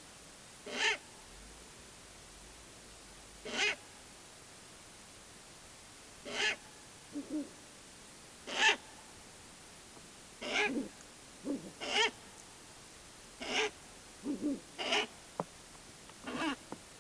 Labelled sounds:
Ural Owl (Strix uralensis)